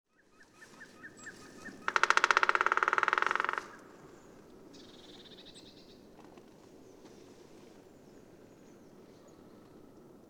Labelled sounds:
White-backed Woodpecker (Dendrocopos leucotos)
- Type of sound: drumming
- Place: Sweden
- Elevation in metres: 340
- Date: 2015-03-15 06:49
- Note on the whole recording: Probably same bird as XC293037 but not seen enough. Because of the species extremely vulnerable position in Sweden have no location specified